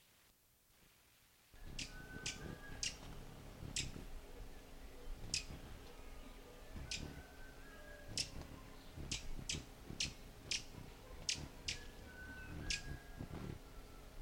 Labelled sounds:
Longuemare's Sunangel (Heliangelus clarisse)
- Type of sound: song
- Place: Villa de Leyva, Boyacá, Colombia
- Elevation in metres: 2660
- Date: 2003-12-09